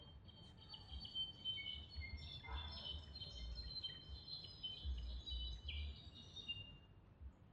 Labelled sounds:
Brown-backed Solitaire (Myadestes occidentalis)
- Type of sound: decrescendo. complex, descending tone, like violin, sex un
- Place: Álvaro Obregón (near Mexico City), Mexico City, Mexico
- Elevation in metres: 3100
- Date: 2021-11-21 18:00
- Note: Hello I heard this bird in two locations near the south of Mexico City. In the flower market of Nativitas. And often in the (mostly pine) forests of Desierto de Los Leones (where there are neither lions nor desert). It is an enchanting sound with multiple layers. When one layer is descending, the other layer is ascending in tone. I'd love to know who is singing. Thanks